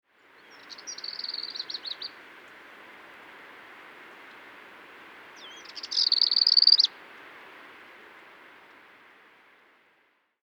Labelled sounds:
Marmora's Warbler (Curruca sarda)
- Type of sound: song
- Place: Georges de la Restonica, Corsica, France
- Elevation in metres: 850
- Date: 2018-04-12 09:27